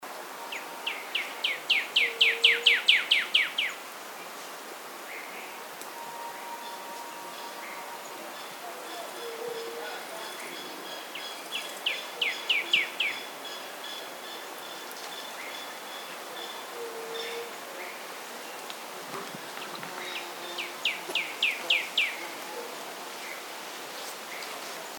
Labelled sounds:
Northern Cardinal (Cardinalis cardinalis)
- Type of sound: song
- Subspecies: carneus
- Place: Zipolite, Oaxaca, Mexico
- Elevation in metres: 50
- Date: 2009-03-08 17:05